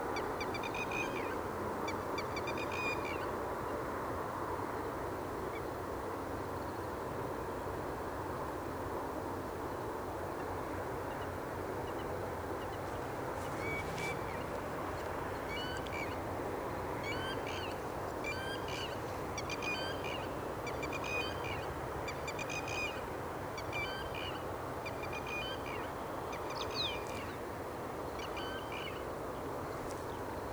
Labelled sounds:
Red-wattled Lapwing (Vanellus indicus)
- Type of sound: call
- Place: Abu Dhabi, Abu Dhabi, United Arab Emirates
- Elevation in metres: 10
- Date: 2012-12-10 06:30